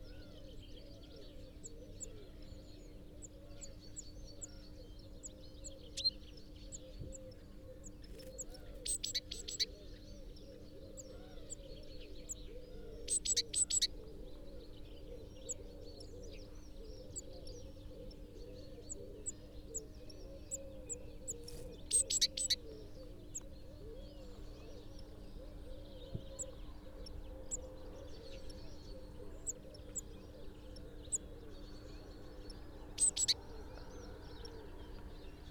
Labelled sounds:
Great Tit (Parus major)
- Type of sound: call